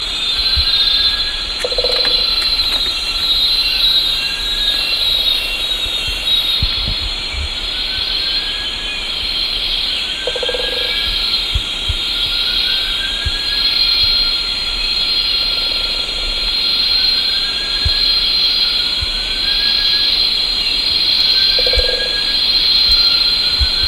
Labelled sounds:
Crimson-bellied Woodpecker (Campephilus haematogaster)
- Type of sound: drum
- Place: Darien Cana, Panama
- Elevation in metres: 600
- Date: 1995-04-15
- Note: ID certainty 100%. (Archiv. tape 27 side A track 4 seq. A)